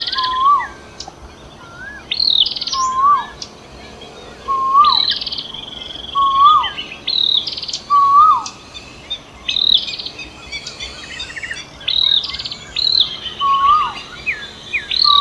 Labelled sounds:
Dark-necked Tailorbird (Orthotomus atrogularis)
- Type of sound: call, drumming, song
- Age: adult
- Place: Bangkok, Krung Thep Maha Nakhon, Thailand
- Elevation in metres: 0
- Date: 2021-01-07 08:00